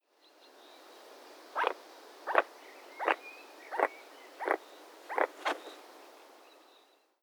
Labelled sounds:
Mute Swan (Cygnus olor)
- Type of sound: call
- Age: adult
- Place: Gmina Wyry (near Wyry), mikołowski, śląskie, Poland
- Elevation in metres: 260
- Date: 2020-05-19 18:43
- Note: Probably male. Fish ponds in the forest, high pass filter 300 Hz 48 dB, ZOOM H1n